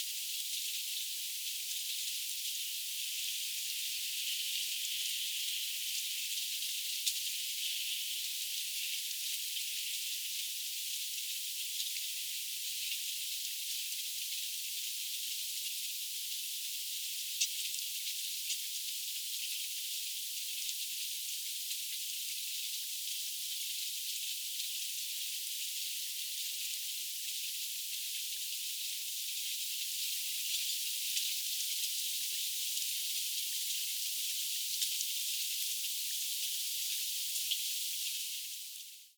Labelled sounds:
Black Siskin (Spinus atratus)